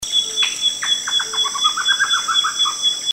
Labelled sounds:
Western Nicator (Nicator chloris)
- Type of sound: song
- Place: Atewa Range, Sagyimase, Ghana
- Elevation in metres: 400
- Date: 2010-03-10